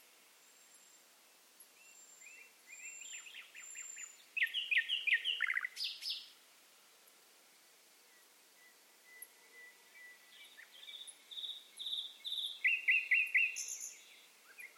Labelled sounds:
Common Nightingale (Luscinia megarhynchos)
- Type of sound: song